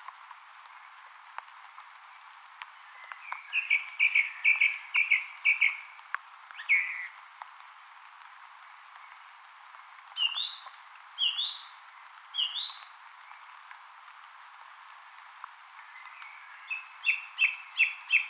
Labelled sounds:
Song Thrush (Turdus philomelos)
- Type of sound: song